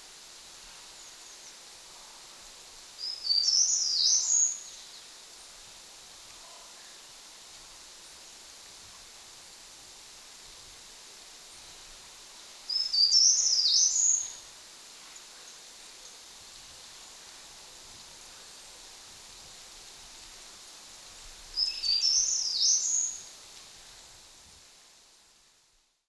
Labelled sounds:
Short-toed Treecreeper (Certhia brachydactyla)
- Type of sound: song